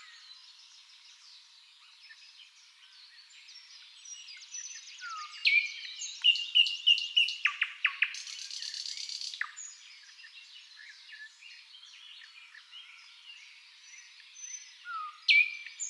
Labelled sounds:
Thrush Nightingale (Luscinia luscinia)
- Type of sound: song